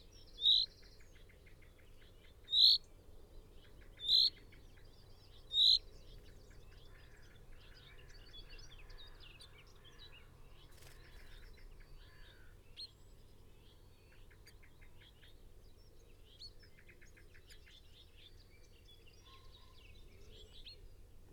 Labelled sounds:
Common Chaffinch (Fringilla coelebs)
- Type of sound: call